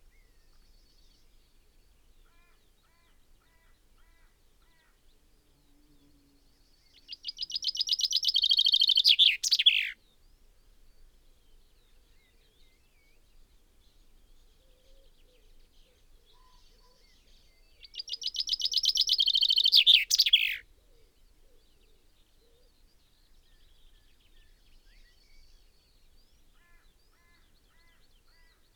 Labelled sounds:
Common Chaffinch (Fringilla coelebs)
- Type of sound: song